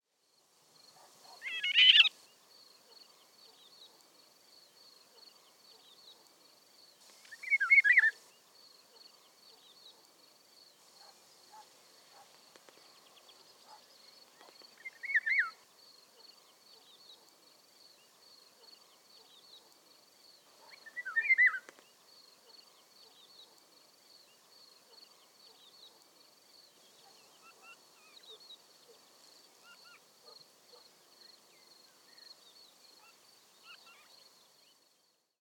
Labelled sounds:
Eurasian Golden Oriole (Oriolus oriolus)
- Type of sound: call, song
- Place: Priorat (near El Masroig), Tarragona, Catalunya, Spain
- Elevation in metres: 70
- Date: 2021-05-24 19:00